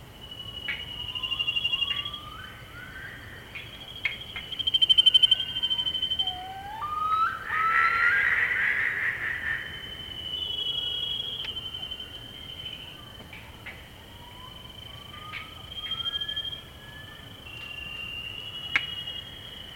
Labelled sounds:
Band-tailed Guan (Penelope argyrotis)
- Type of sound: song